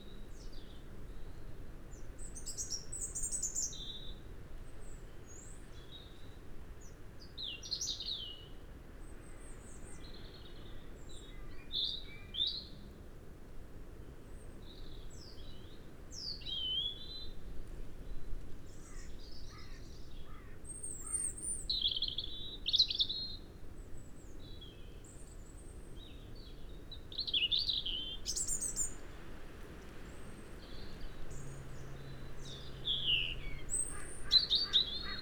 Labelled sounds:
European Robin (Erithacus rubecula)
- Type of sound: song
- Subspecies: melophilus
- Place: Ryedale District (near Helperthorpe), North Yorkshire, England, United Kingdom
- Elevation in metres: 80
- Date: 2021-01-30 08:20